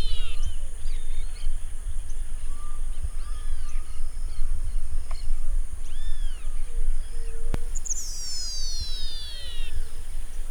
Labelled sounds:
Yellowish Pipit (Anthus lutescens)